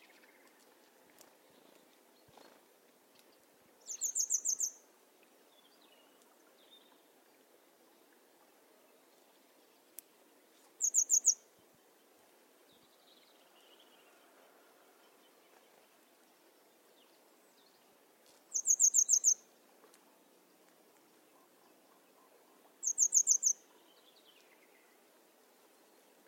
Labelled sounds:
Grey Wagtail (Motacilla cinerea)
- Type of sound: song